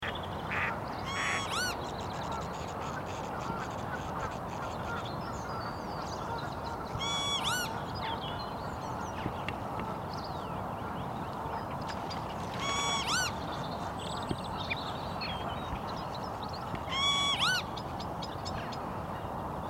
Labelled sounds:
Northern Lapwing (Vanellus vanellus)
- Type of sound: song
- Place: Thorpe Park, o/s Thorpe Park (near Chertsey), Surrey, England, United Kingdom
- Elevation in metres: 20
- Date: 2014-03-14 07:00